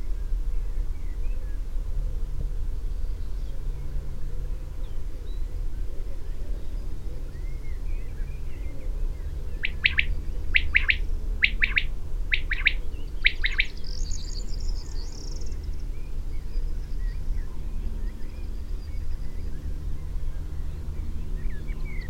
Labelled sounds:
Common Quail (Coturnix coturnix)
- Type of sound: call